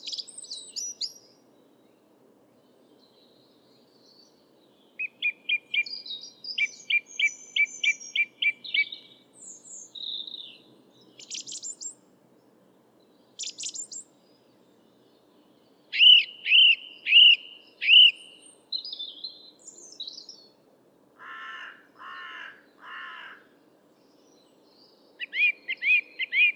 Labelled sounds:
Song Thrush (Turdus philomelos)
- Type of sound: song